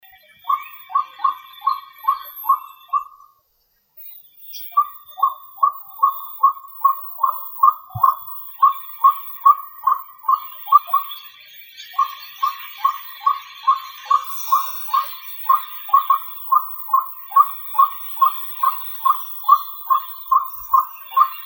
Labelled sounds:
White-breasted Waterhen (Amaurornis phoenicurus)
- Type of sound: call, song
- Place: Cotarli, Sanguem, South Goa, Goa, India
- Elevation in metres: 20
- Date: 2014-07-20 09:30